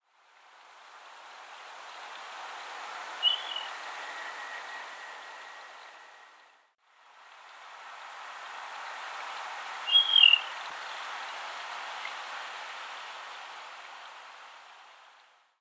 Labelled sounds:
Water Rail (Rallus aquaticus)
- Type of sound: flight call
- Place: Hägendorf, Olten, Solothurn, Switzerland
- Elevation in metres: 500
- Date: 2017-03-17 20:58